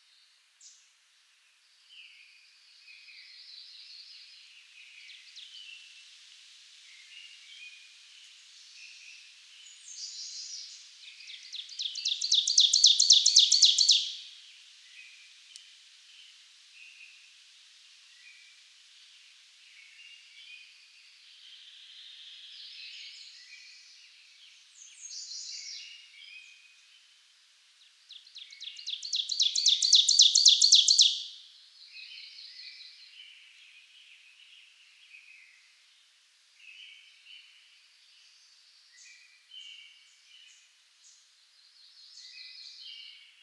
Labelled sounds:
Ovenbird (Seiurus aurocapilla)
- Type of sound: song